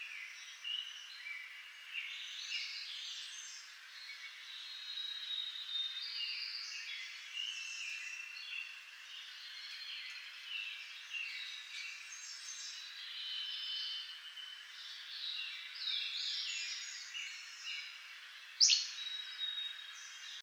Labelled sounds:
Hammond's Flycatcher (Empidonax hammondii)
- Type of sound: song